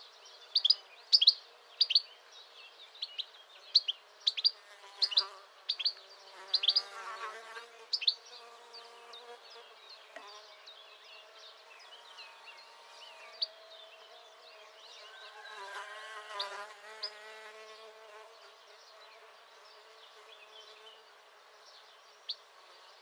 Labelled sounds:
Marsh Warbler (Acrocephalus palustris)
- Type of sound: song
- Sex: male
- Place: Arrondissement de Pontarlier (near Sainte-Colombe), Doubs, Bourgogne-Franche-Comté, France
- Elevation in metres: 800
- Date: 2022-06-19 06:30
- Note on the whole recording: Une Rousserolle des buissons était présente sur ce site depuis 8 jours. J'ai cru dans un premier temps l'avoir enregistrée mais des verderolles sont également dans le secteur. Après réécoute, je penche plutôt sur verderolle